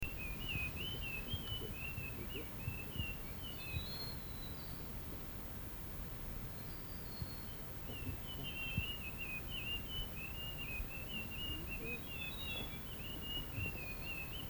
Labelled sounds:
Blue-fronted Blue Flycatcher (Cyornis hoevelli)
- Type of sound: song
- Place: Sulawesi; Lore Lindu NP, above Anaso, Indonesia
- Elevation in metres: 2000